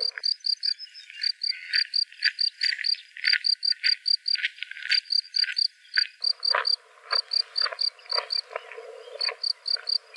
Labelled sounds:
Field Cricket (Gryllus campestris)
- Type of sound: song